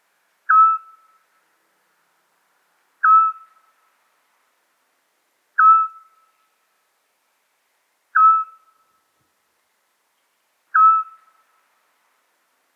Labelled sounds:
Eurasian Scops Owl (Otus scops)
- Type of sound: song